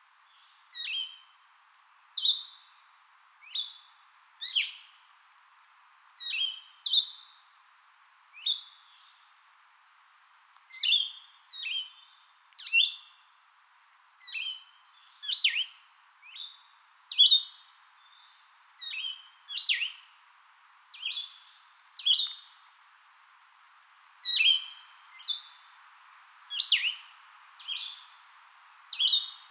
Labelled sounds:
Blue-headed Vireo (Vireo solitarius)
- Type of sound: song